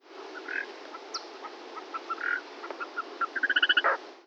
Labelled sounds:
Black Rail (Laterallus jamaicensis)
- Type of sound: song
- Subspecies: salinasi
- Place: Quebrada Carrizal - Carrizal Bajo - Región de Atacama - Chile, Chile
- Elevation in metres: 10
- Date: 2017-08-15 18:00
- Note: The bird answered a pitching imitating the growl. The next minutes it started to sing the classic song but a few minutes later, the bird sang this slow song